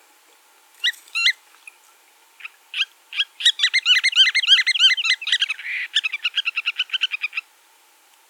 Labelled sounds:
Hudsonian Godwit (Limosa haemastica)
- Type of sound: song
- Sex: male
- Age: adult
- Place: Melt Ponds north of Oil Spill Hill, United States
- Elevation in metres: 360
- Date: 2022-05-07 15:30